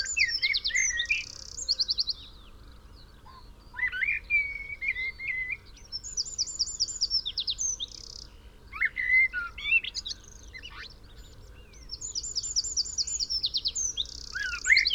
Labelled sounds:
Common Blackbird (Turdus merula)
- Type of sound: song